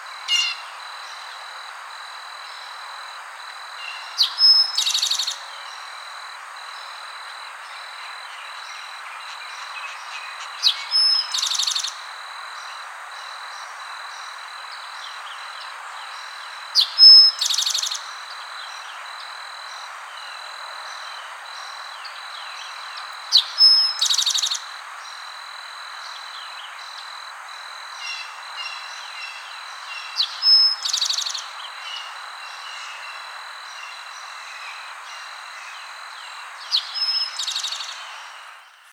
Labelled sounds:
Eastern Towhee (Pipilo erythrophthalmus)
- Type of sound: song